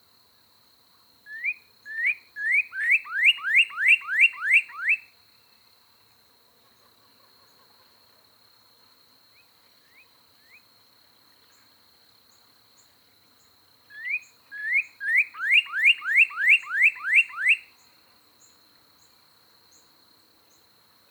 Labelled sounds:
Northern Cardinal (Cardinalis cardinalis)